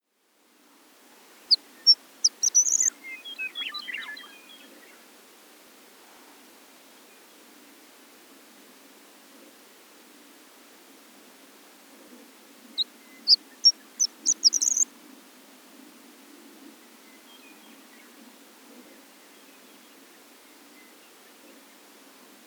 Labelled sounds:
Horned Lark (Eremophila alpestris)
- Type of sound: song
- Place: Carrizo Plain National Monument (near Santa Margarita), San Luis Obispo County, California, United States
- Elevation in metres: 600
- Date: 2019-02-24 8:43